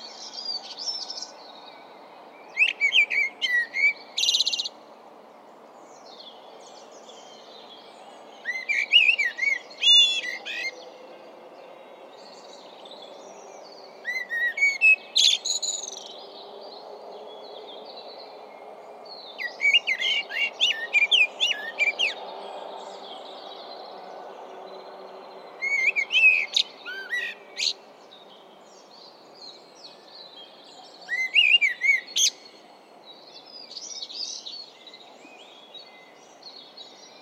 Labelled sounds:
Common Blackbird (Turdus merula)
- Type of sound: song